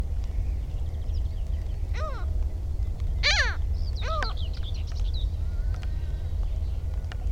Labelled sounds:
Mediterranean Gull (Ichthyaetus melanocephalus)
- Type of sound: flight call
- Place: Rekken, Berkelland, Gelderland, Netherlands
- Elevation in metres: 20
- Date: 2023-05-07 09:30